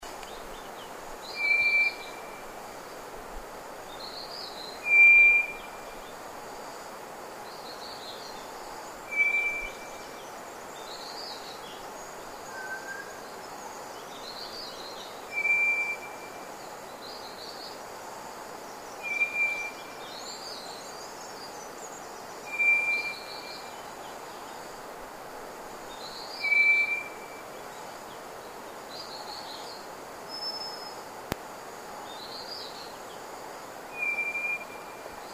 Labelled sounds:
White's Thrush (Zoothera aurea)
- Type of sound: song
- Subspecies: dauma
- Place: Alishan Township, Chiayi County, Taiwan Province, Taiwan
- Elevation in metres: 3400
- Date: 2015-06-30 05:00